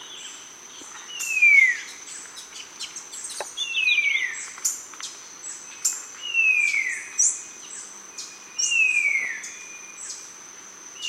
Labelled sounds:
Slaty-capped Shrike-Vireo (Vireolanius leucotis)
- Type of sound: song